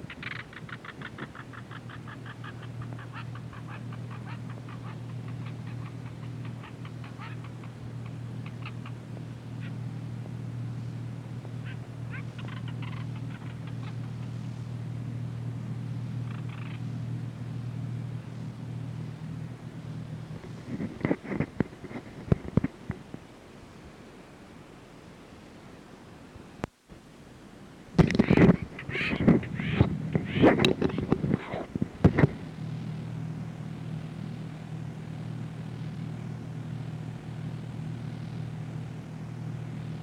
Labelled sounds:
Northern Black Korhaan (Afrotis afraoides)
- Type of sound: call